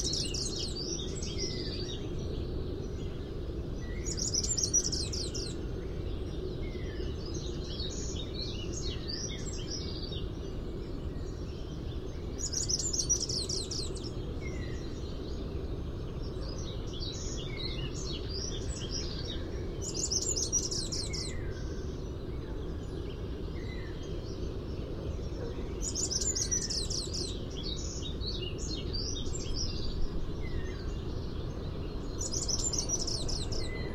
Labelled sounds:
Cinnamon-bellied Flowerpiercer (Diglossa baritula)
- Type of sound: song